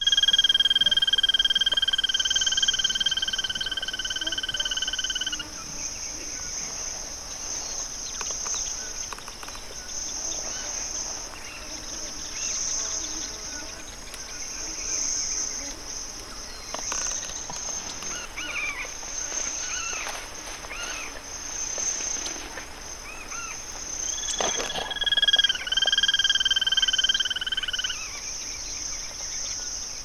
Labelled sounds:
Ocellated Crake (Micropygia schomburgkii)
- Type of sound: song
- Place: Gran Sabana southern side, Bolivar, Venezuela
- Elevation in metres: 800
- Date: 2002-07-28 08:00
- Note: ID certainty 100%. (Archiv. tape 155 side A track 23 seq. A)